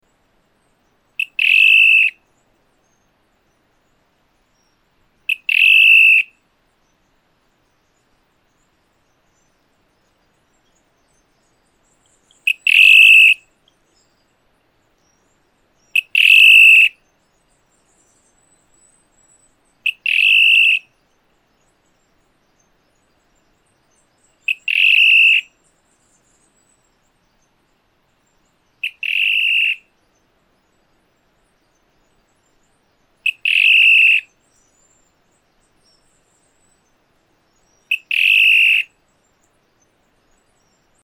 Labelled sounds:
Junin Antpitta (Grallaria obscura)
- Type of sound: song
- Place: Puente Carrizales area, Satipo Road, Junin, Peru
- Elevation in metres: 3200
- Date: 2011-10-01 07:00
- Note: natural vocalization from a bird in dense roadside growth, perched about 1m off the ground